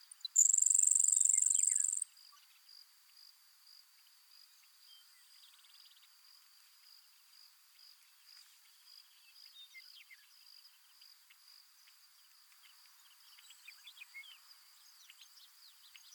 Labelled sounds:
Grasshopper Sparrow (Ammodramus savannarum)
- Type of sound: song